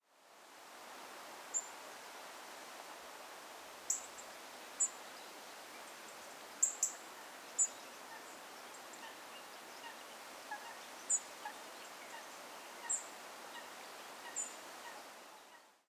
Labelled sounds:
European Robin (Erithacus rubecula)
- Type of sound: call
- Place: Port-la-Nouvelle, Aude, Languedoc-Roussillon, France
- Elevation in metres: 0
- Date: 2015-11-08 13:00